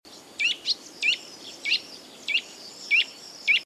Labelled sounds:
Eurasian Nuthatch (Sitta europaea)
- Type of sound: call
- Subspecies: hispaniensis
- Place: São Facundo, Abrantes, Portugal
- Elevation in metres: 250
- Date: 2012-05-06 11:10